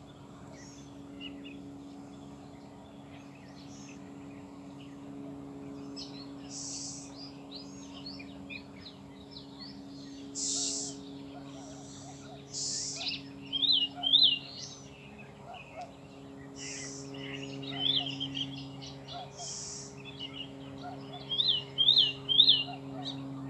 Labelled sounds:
Leaden Flycatcher (Myiagra rubecula)
- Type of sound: song